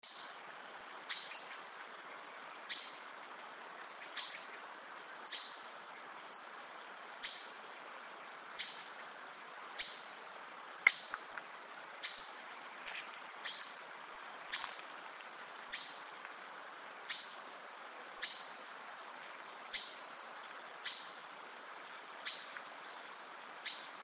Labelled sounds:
Streaked Flycatcher (Myiodynastes maculatus)
- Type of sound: song
- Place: Parque Nacional da Tijuca, Rio de Janeiro-RJ, Brazil
- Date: 2009-02-19 08:30